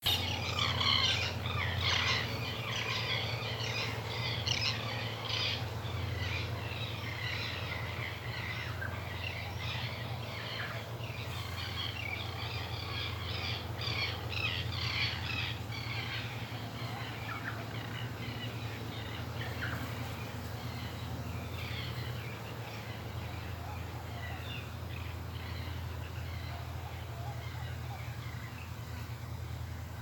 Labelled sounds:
Greater Crested Tern (Thalasseus bergii)
- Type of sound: flight call
- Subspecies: cristatus
- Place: Lee Point, Darwin Municipality, Northern Territory, Australia
- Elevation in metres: 10
- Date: 2021-08-09 08:07